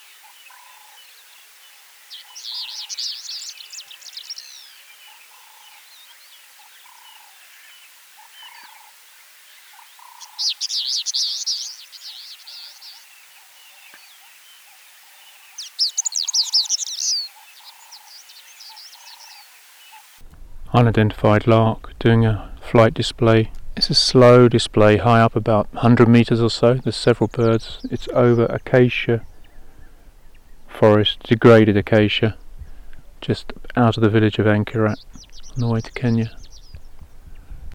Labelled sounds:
Foxy Lark (Calendulauda alopex)
- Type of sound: high flight display